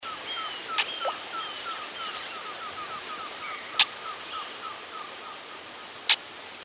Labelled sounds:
Amazon Kingfisher (Chloroceryle amazona)
- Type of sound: flight call
- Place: Rio Javaezinho, Parque Estadual do Cantão, Pium, Tocantins, Brazil
- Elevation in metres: 170
- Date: 2000-01-25 8:06
- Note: DCB 305-5e